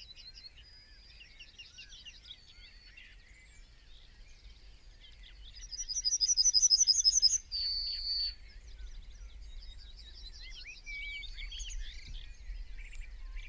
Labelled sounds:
Yellowhammer (Emberiza citrinella)